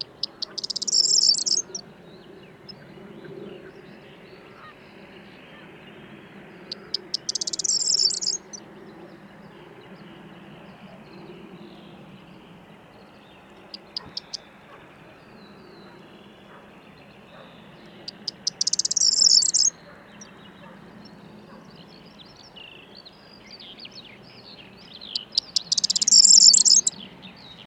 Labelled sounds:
Corn Bunting (Emberiza calandra)
- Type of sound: song